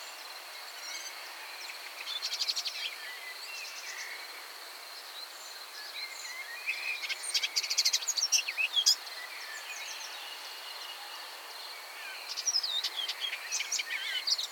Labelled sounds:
Icterine Warbler (Hippolais icterina)
- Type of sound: song